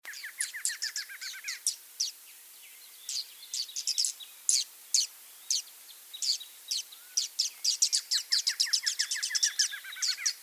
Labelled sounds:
Short-billed Canastero (Asthenes baeri)
- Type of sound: call, song
- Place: Estancia Perforacion, Santa Cruz dept., Bolivia
- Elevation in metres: 480
- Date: 2001-09-26 08:30